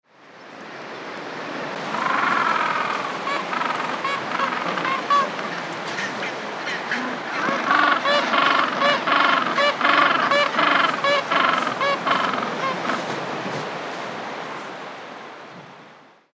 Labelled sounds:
Gentoo Penguin (Pygoscelis papua)
- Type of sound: song
- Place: Isla Elefante, Antarctic Peninsula, Antarctica
- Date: 2000-12-04